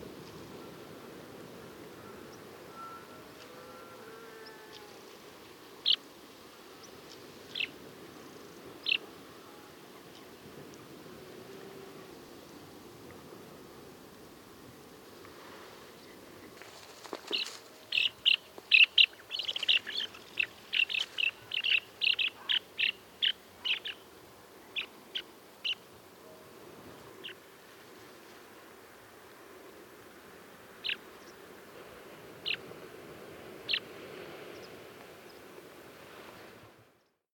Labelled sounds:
Pectoral Sandpiper (Calidris melanotos)